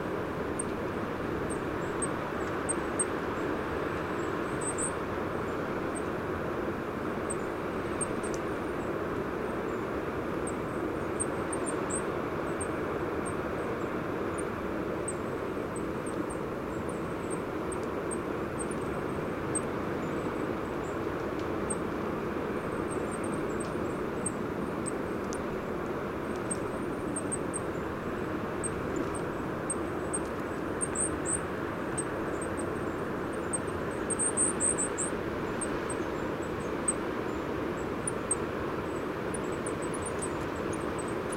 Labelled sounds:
Goldcrest (Regulus regulus)
- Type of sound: call